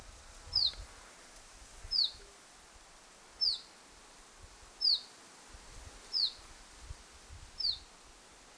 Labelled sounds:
Iberian Chiffchaff (Phylloscopus ibericus)
- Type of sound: call
- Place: Oriente, Asturias, Principado de Asturias, Spain
- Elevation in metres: 1100
- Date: 2020-08-13 12:00